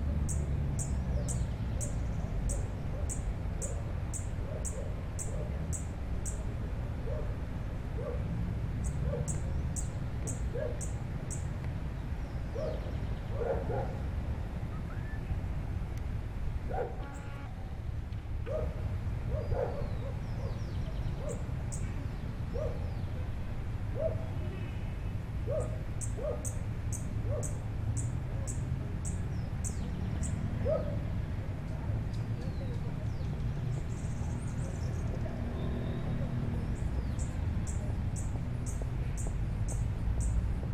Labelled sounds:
Sparkling Violetear (Colibri coruscans)
- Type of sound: song